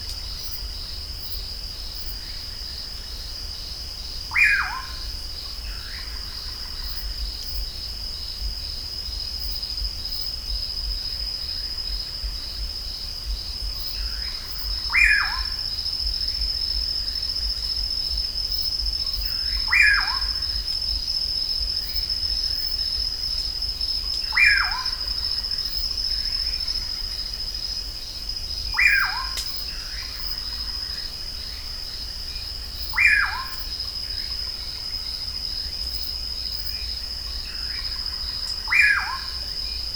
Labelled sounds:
Pauraque (Nyctidromus albicollis)
- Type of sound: song